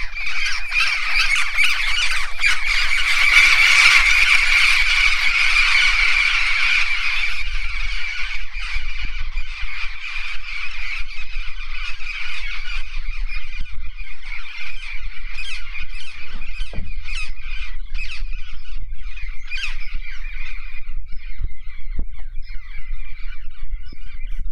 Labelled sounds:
Yellow-faced Parrot (Alipiopsitta xanthops)
- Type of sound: song